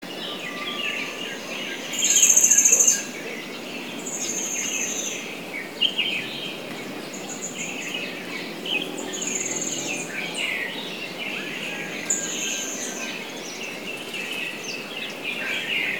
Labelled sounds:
Red Fody (Foudia madagascariensis)
- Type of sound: call
- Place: Curepipe, Plaines Wilhems, Mauritius
- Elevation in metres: 600
- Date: 2014-12-09 09:00